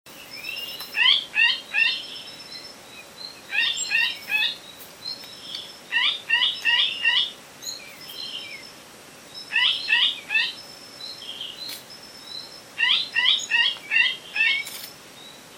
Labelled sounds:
Pale-bellied Tyrant-Manakin (Neopelma pallescens)
- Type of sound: song
- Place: Caldas Novas, Goiás, Trilha do paredão PESCAN, Brazil
- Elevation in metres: 750
- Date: 2017-10-28 06:38